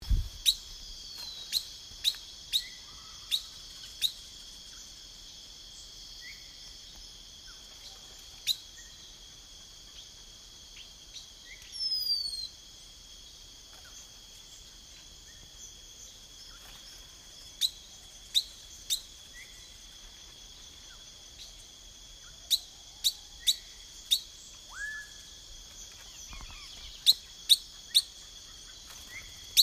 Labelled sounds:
Melodious Blackbird (Dives dives)
- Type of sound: call
- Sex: female, male
- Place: Arenal Observatory Lodge, Fortuna, Costa Rica
- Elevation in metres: 750
- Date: 2016-07-26 18:00
- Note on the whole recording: Pair both calling from a small tree covered in epiphytes in a manicured garden about 10ft from me. It almost seemed as if there was a nest deep within the epiphyte masses but couldn't get a look for sure